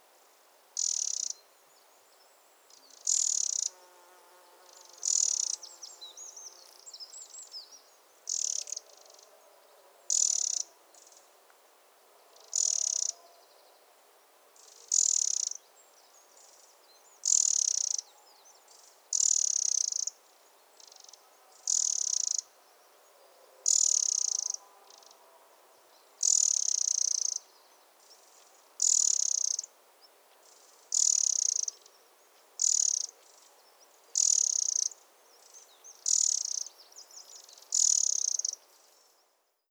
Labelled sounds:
Eurasian Wren (Troglodytes troglodytes)
- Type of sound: alarm call